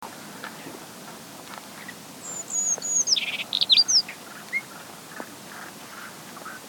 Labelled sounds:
Sabota Lark (Calendulauda sabota)
- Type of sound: song
- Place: Benfontijn Gamereserve, Lejweleputswa, Free State, South Africa
- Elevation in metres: 1200
- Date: 2013-01-10